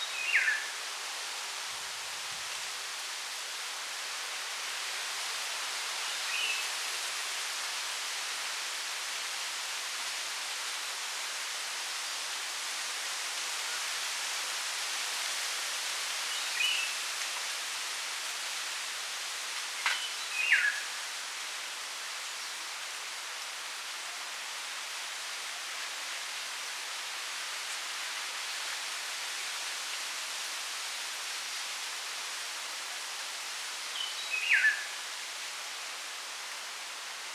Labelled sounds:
Eurasian Golden Oriole (Oriolus oriolus)
- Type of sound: song